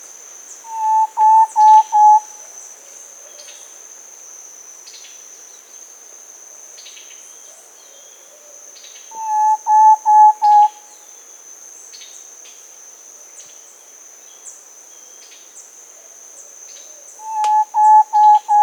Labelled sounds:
Thrush-like Antpitta (Myrmothera campanisona)
- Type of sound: song
- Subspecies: signata
- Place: Nuevo Mundo, Resguardo Indígena Jardín de la Sierra, Orito, Putumayo, Colombia
- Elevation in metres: 1200
- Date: 2019-01-02 16:30